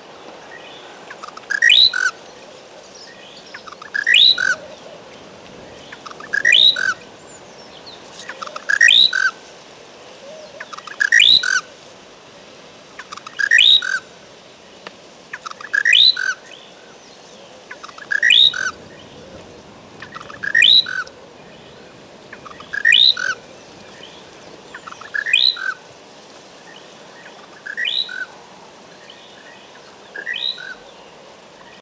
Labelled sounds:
Monotonous Lark (Mirafra passerina)
- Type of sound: song